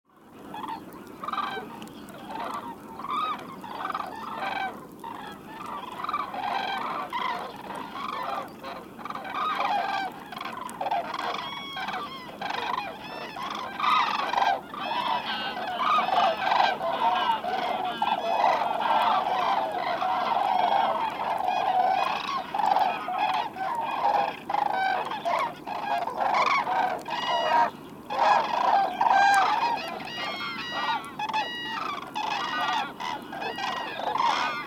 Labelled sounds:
Common Crane (Grus grus)
- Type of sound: flight call
- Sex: female, male
- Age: adult, juvenile
- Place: Gmina Somianka (near Somianka-Parcele), Powiat wyszkowski, Mazowieckie, Poland
- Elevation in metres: 100
- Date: 2021-01-24 11:00
- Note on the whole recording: Descending flock and some pairs on the ground snow falling